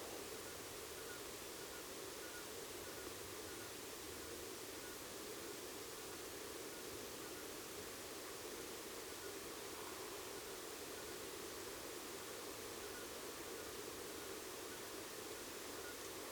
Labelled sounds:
Common Scoter (Melanitta nigra)
- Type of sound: nocturnal flight call
- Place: Tjele, Viborg Municipality, Central Denmark Region, Denmark
- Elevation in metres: 10
- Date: 2022-07-03 01:00